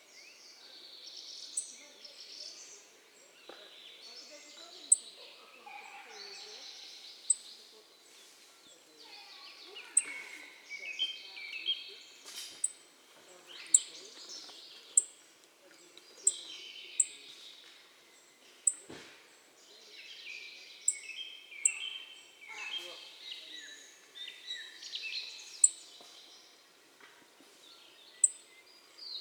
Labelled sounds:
Black-faced Bunting (Emberiza spodocephala)
- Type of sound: call, flight call
- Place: Road to Teplie Ozera, Irkutsk Oblast, Russian Federation
- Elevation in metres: 480
- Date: 2019-06-20 05:00